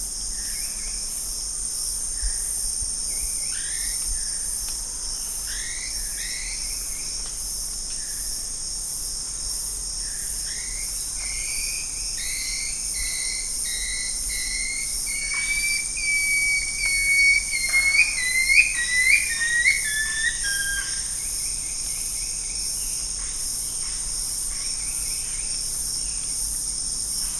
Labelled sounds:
Long-tailed Woodcreeper (Deconychura longicauda)
- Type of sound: song